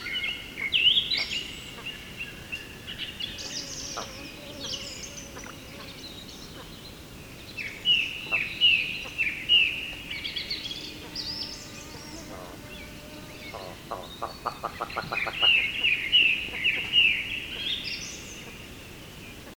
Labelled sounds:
Willow Ptarmigan (Lagopus lagopus)